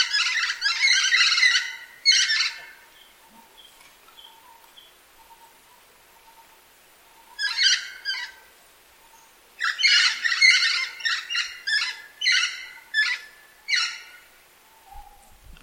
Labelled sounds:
Great Slaty Woodpecker (Mulleripicus pulverulentus)